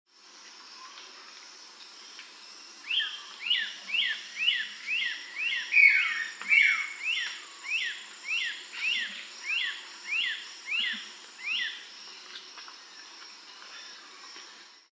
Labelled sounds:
Greyish Mourner (Rhytipterna simplex)
- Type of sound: call
- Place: ARCC, Madre de Dios, Peru
- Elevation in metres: 240
- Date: 2013-02-27 06:48